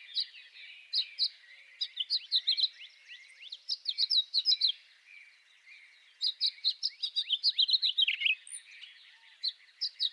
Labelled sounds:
House Finch (Haemorhous mexicanus)